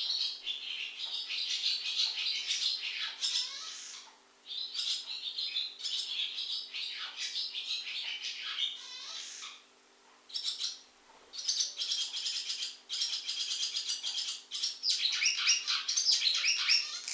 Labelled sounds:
Barn Swallow (Hirundo rustica)